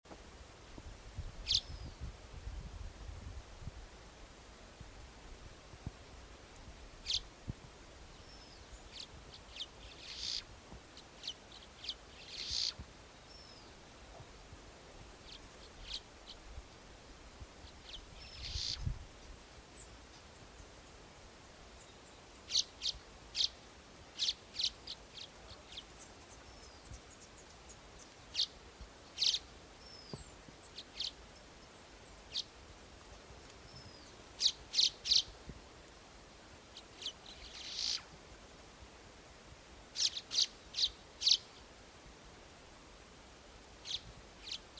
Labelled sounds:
Blue-and-white Swallow (Pygochelidon cyanoleuca)
- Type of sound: call, song
- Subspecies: cyanoleuca
- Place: Ecuador Bosque Protector Cooperativa Jima, Gualaquiza, Morona Santiago, Ecuador
- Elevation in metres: 3000
- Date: 2013-04-14 06:30